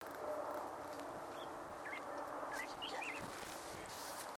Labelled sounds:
Arabian Warbler (Curruca leucomelaena)
- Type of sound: song
- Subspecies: negevensis
- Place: Hazeva, Israel
- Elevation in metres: -130
- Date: 2017-02-21 11:00